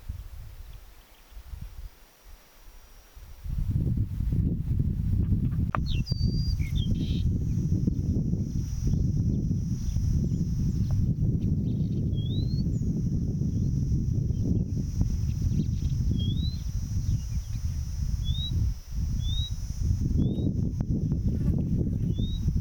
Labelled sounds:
Sabota Lark (Calendulauda sabota)
- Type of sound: call